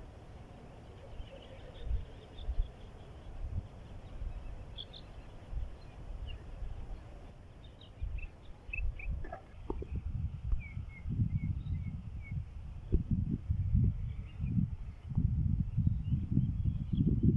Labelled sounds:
Grasshopper Buzzard (Butastur rufipennis)
- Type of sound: call